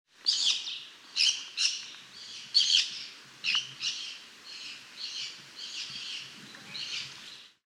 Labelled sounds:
Green-cheeked Parakeet (Pyrrhura molinae)
- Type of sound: call
- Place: Calilegua NP, Jujuy, Argentina
- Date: 2013-10-21 09:00